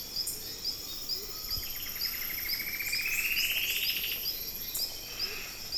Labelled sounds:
Striped Woodcreeper (Xiphorhynchus obsoletus)
- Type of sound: alarm call, call
- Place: Fitzcarrald, Manú Province, Madre de Dios, Peru
- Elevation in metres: 340
- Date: 2017-10-26 05:00